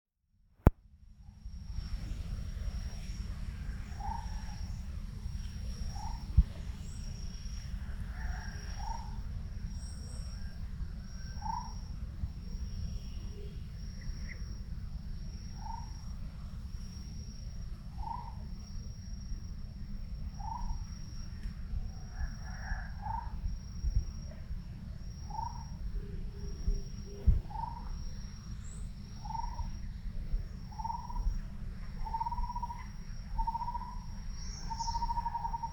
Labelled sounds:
Lineated Barbet (Psilopogon lineatus)
- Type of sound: song
- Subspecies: lineata
- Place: Payangan, Kabupaten Gianyar, Bali, Indonesia
- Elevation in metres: 700
- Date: 2015-10-24 09:00
- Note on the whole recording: noisy background of forest insects filtered 25 db (original available on request) ; unusual complete sequence of song